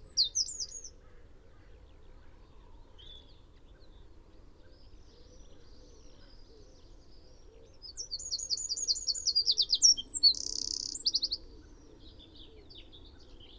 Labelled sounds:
Eurasian Wren (Troglodytes troglodytes)
- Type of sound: song